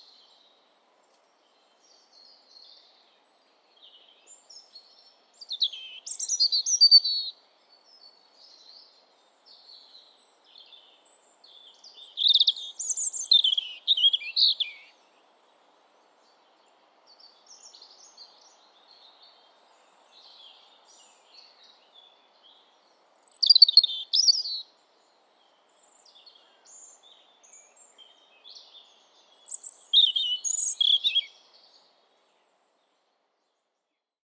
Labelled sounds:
European Robin (Erithacus rubecula)